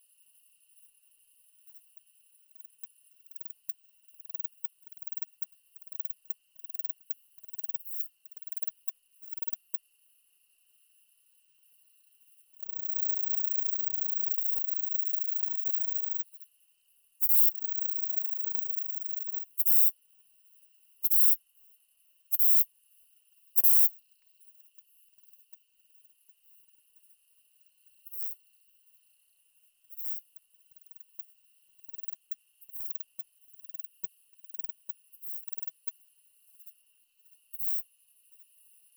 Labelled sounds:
Alpine Saddle-backed Bush-cricket (Ephippiger terrestris)
- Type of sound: calling song